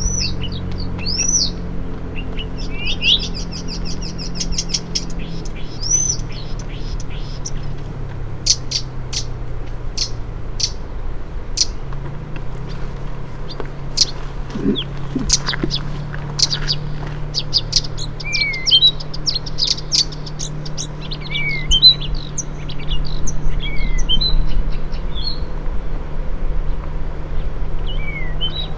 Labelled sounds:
Blyth's Reed Warbler (Acrocephalus dumetorum)
- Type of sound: song